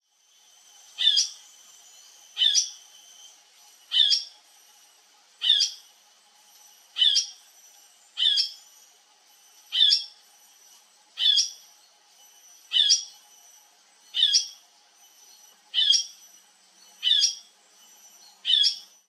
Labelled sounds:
Buff-vented Bulbul (Iole crypta)
- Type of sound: call
- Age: adult
- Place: Gunung Kijang trail, Bintan Regency, Riau Islands, Indonesia
- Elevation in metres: 30
- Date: 2024-04-07 11:30